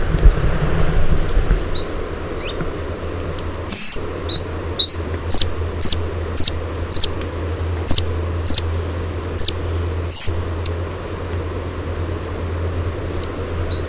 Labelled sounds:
Scaly-breasted Hummingbird (Phaeochroa cuvierii)
- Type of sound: song